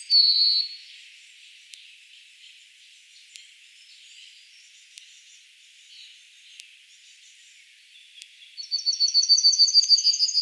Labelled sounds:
Yellowhammer (Emberiza citrinella)
- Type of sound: song